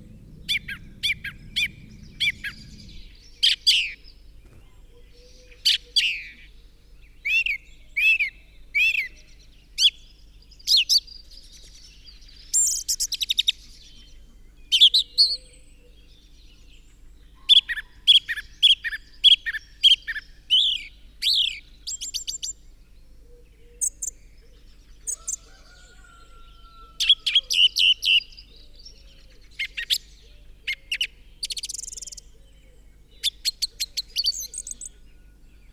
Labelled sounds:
Song Thrush (Turdus philomelos)
- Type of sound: song